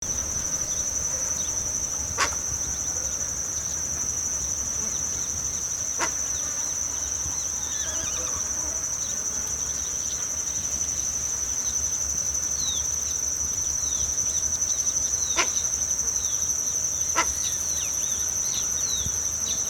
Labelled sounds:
Rufescent Tiger Heron (Tigrisoma lineatum)
- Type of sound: call
- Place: near Arroio Pelotas - Pelotas, Rio Grande do Sul, Brazil
- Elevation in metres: 0
- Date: 2008-12-22 08:29